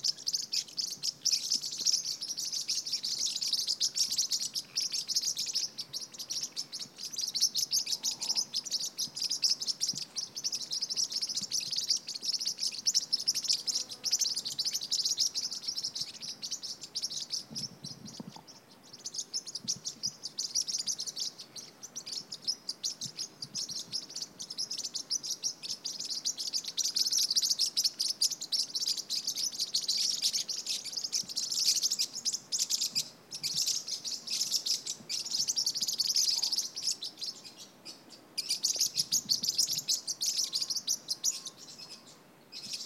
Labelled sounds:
Pacific Parrotlet (Forpus coelestis)